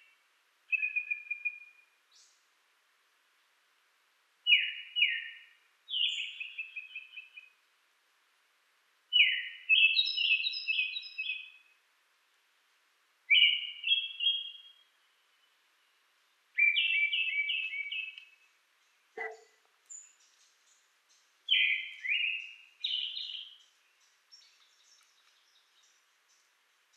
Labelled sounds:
Black Thrush (Turdus infuscatus)
- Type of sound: song